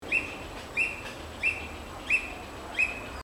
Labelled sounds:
Squirrel Cuckoo (Piaya cayana)
- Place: Km 04 - Laurentino - Santa Catarina, Brazil
- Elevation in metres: 330
- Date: 2008-05-13 12:30